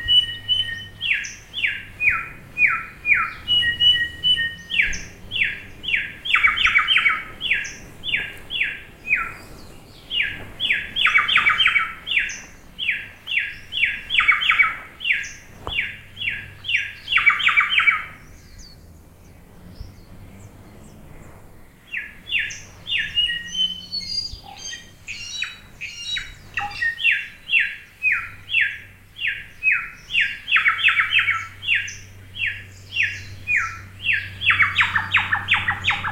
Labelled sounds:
Bare-throated Whistler (Pachycephala nudigula)
- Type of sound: song